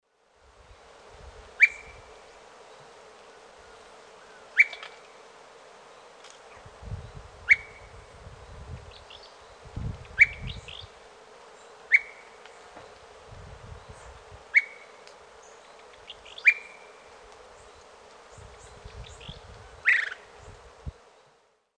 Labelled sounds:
Brown-crested Flycatcher (Myiarchus tyrannulus)
- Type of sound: call
- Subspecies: tyrannulus
- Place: Amazonas: near Balsas, Peru
- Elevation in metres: 1600